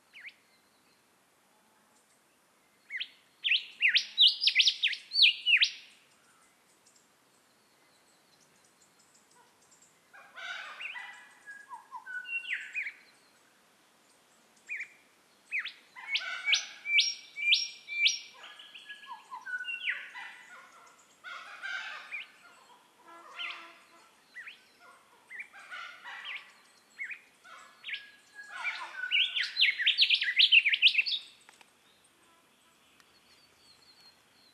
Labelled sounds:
Rufous Whistler (Pachycephala rufiventris)
- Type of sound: song